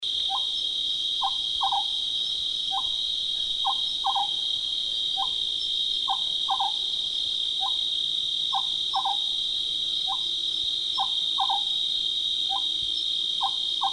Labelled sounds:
Oriental Scops Owl (Otus sunia)
- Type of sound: song
- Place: Kaziranga National Park, Assam, India
- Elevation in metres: 80
- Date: 2009-10-10 20:30